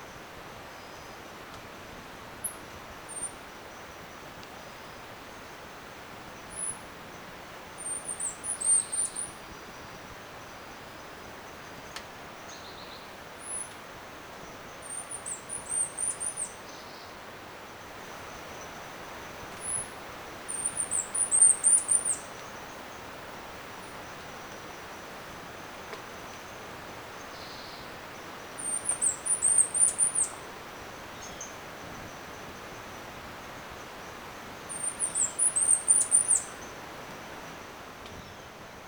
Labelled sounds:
Chestnut-capped Brushfinch (Arremon brunneinucha)
- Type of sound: song